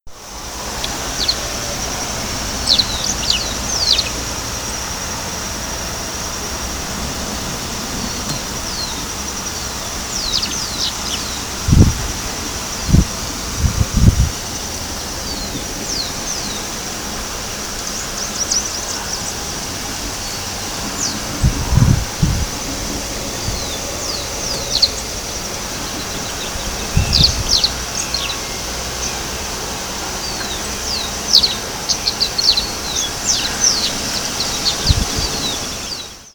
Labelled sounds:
Brown-chested Martin (Progne tapera)
- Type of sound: call
- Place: Laguna del Diario, Maldonado, Uruguay
- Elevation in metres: 10
- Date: 2012-12-17 09:00